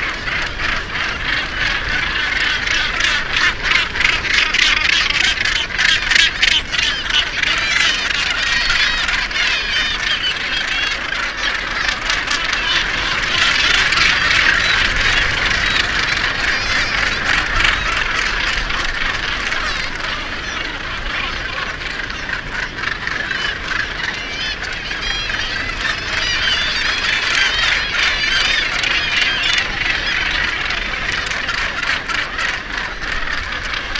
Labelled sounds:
Northern Gannet (Morus bassanus)